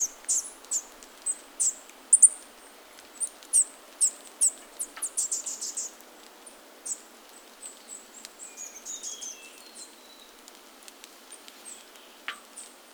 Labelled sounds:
Rifleman (Acanthisitta chloris)
- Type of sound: call
- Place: Mount Aspiring National Park, Westland District, West Coast, New Zealand
- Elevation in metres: 600
- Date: 2014-01-05 09:00